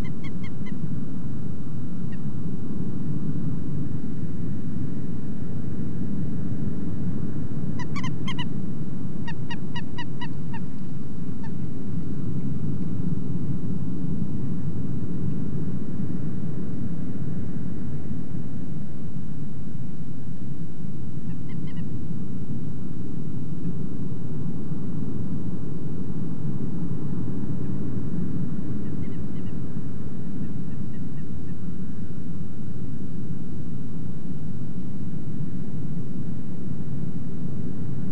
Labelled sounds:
Common Moorhen (Gallinula chloropus)
- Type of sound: nocturnal flight call